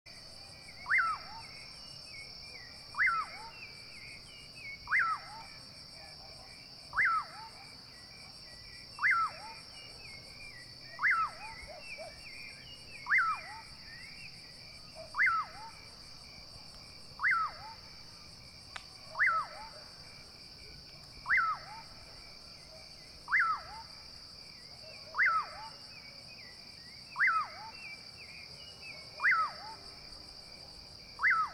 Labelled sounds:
Pauraque (Nyctidromus albicollis)
- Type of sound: call
- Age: adult
- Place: Foz do Iguaçu, Foz do Iguaçu, Paraná, Brazil
- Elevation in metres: 180
- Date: 2020-10-05 07:57